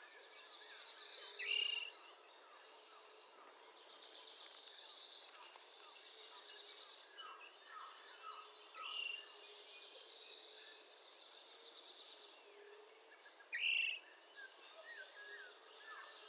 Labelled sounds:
Brown Creeper (Certhia americana)